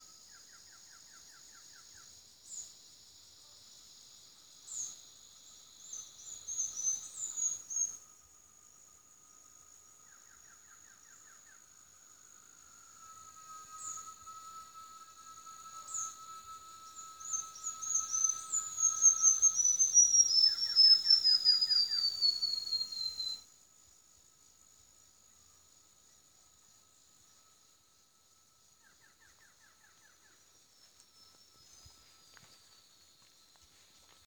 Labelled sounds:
White-rimmed Warbler (Myiothlypis leucoblephara)
- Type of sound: song
- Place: Capital, Misiones, Argentina
- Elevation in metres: 150
- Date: 2015-02-14 08:00